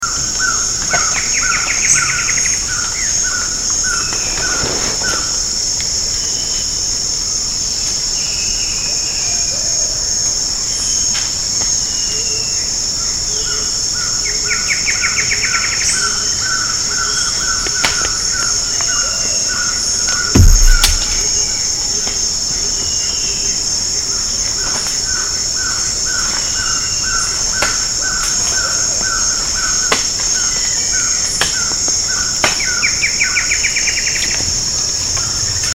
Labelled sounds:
Dugand's Antwren (Herpsilochmus dugandi)
- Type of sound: song
- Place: Gareno Lodge, 80km east of Tena, Napo, Ecuador
- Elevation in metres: 400
- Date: 2008-08-17 9:00